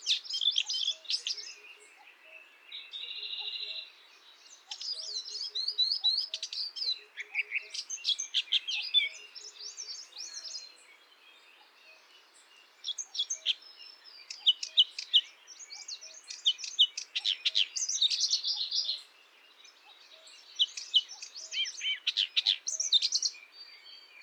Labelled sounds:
Blunt-winged Warbler (Acrocephalus concinens)
- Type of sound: song